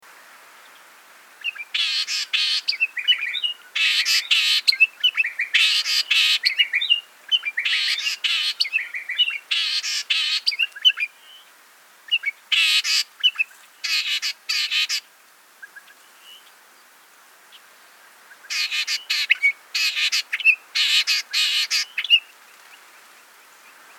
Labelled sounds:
Southern Fiscal (Lanius collaris)
- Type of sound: song
- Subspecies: collaris
- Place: De Hoop Nature Reserve, Overberg DC, Western Cape, South Africa
- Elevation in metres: 20
- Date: 2019-11-18 10:20